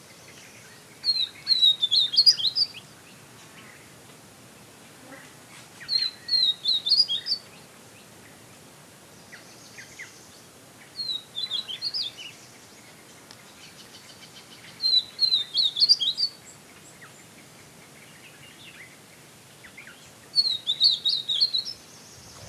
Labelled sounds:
Blue Bunting (Cyanocompsa parellina)
- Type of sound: song